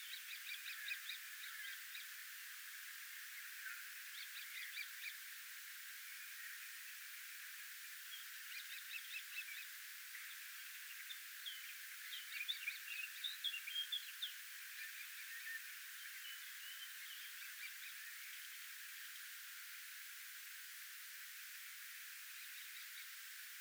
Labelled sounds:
Common Kestrel (Falco tinnunculus)
- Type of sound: flight call